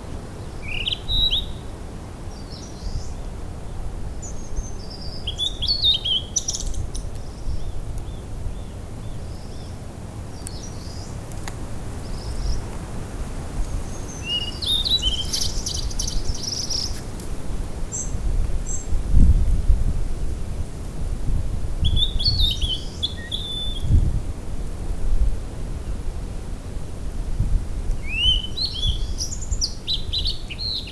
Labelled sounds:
Blue-and-white Flycatcher (Cyanoptila cyanomelana)
- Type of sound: song